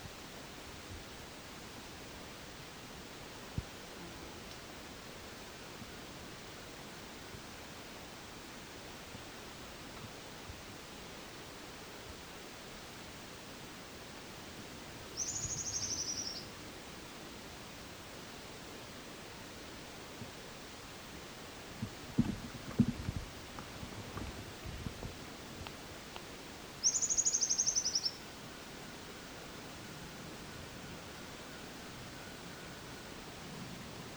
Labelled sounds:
White-browed Gnatcatcher (Polioptila bilineata)
- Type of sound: song